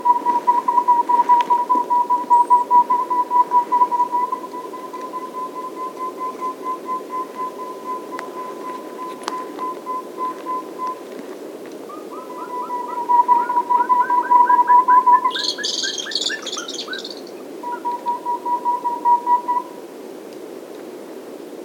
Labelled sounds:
Northern Saw-whet Owl (Aegolius acadicus)
- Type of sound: begging call, song
- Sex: female, male
- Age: adult
- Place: Cedar Spring, San Gabriel Mountains, Los Angeles County, California, United States
- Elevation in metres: 2100
- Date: 2020-05-12 20:38
- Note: Third episode of apparent mating. Male toots, one female solicitation call, female toots, and male sounds probably during mating. Near a nest cavity in a dead white fir. Habitat: open forest with white fir, Jeffrey pine, sugar pine, and incense cedar. Edits: trimmed and normalized to -3 dB. Equipment: Sony PCM-M10, Sennheiser ME62, and a Telinga 22 inch parabola mounted on a tripod